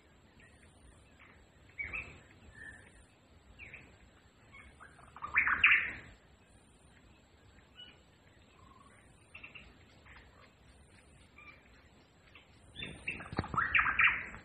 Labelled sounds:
Eastern Nicator (Nicator gularis)
- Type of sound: song